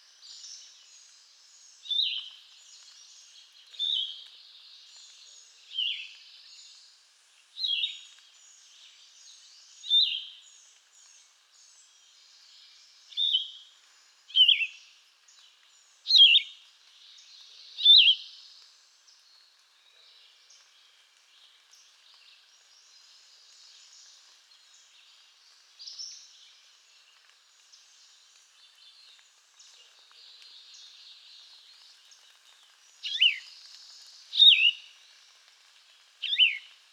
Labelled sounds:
Yellow-throated Vireo (Vireo flavifrons)
- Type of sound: song